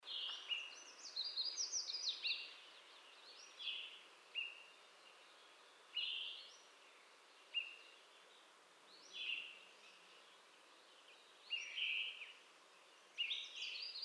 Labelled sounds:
Greater Pewee (Contopus pertinax)
- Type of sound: call
- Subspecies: pertinax
- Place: Twilight Campground, Pinaleno Mountains, Graham County, Arizona, United States
- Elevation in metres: 2300
- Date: 2016-05-20 07:26